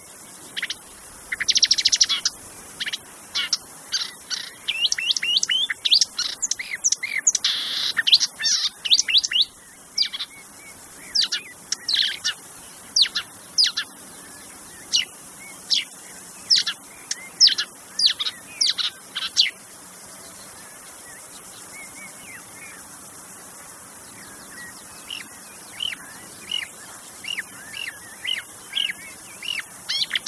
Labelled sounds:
Marsh Warbler (Acrocephalus palustris)
- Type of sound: song